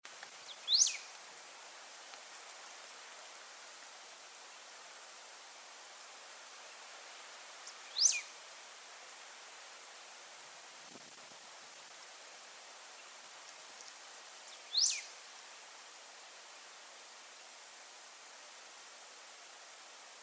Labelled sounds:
Golden-billed Saltator (Saltator aurantiirostris)
- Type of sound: song
- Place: Agua Blanca, Santa Cruz, Bolivia
- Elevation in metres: 500
- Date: 2001-09-25 06:00